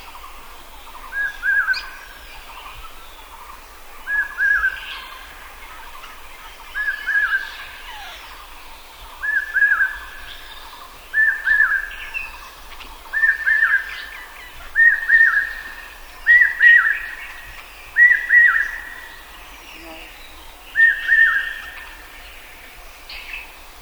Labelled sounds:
Large Hawk-Cuckoo (Hierococcyx sparverioides)
- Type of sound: song